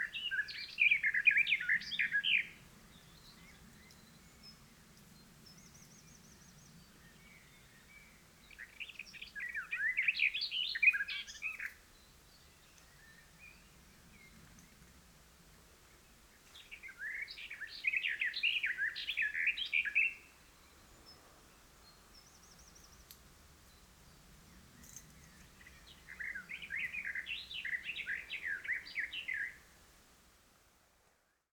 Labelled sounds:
Garden Warbler (Sylvia borin)